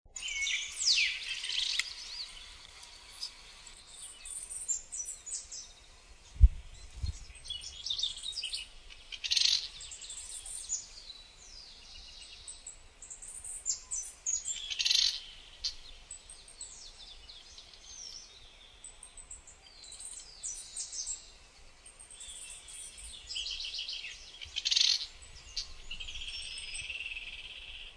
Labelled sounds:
Slaty Elaenia (Elaenia strepera)
- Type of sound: call, song
- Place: La Caldera, La Caldera, Salta, Argentina
- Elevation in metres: 1600
- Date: 1998-11-11 07:30